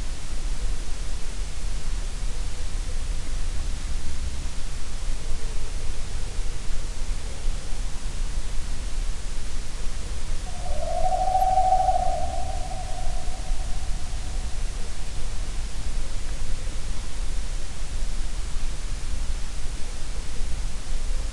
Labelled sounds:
Tawny Owl (Strix aluco)